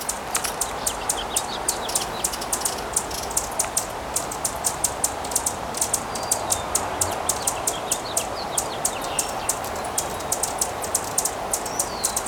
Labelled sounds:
Anna's Hummingbird (Calypte anna)
- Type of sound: call
- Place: Hassayampa River Preserve, Maricopa County, Arizona, United States
- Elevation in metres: 600
- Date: 2019-03-07 18:30